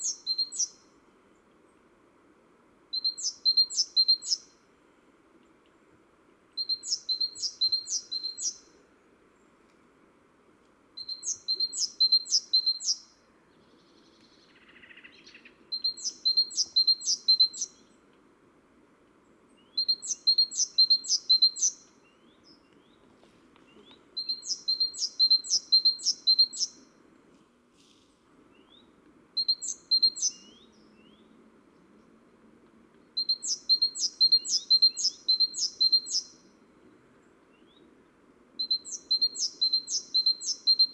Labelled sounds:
Great Tit (Parus major)
- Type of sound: song